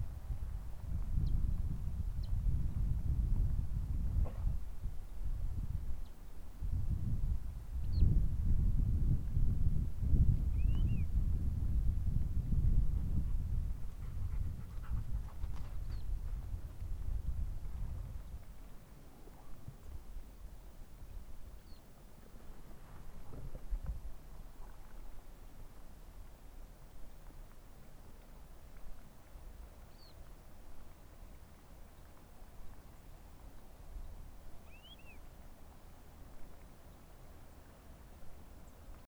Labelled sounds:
Black-billed Shrike-Tyrant (Agriornis montanus)
- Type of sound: Song